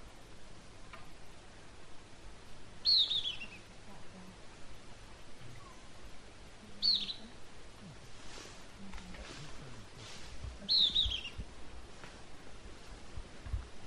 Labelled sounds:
Grey-breasted Flycatcher (Lathrotriccus griseipectus)
- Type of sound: song